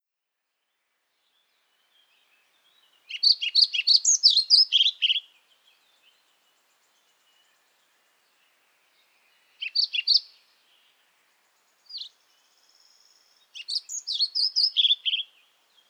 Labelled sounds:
European Pied Flycatcher (Ficedula hypoleuca)
- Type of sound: song
- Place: Mustanina, Narva-Jõesuu City, Ida-Viru maakond, Estonia
- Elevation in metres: 50
- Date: 2021-05-25 11:00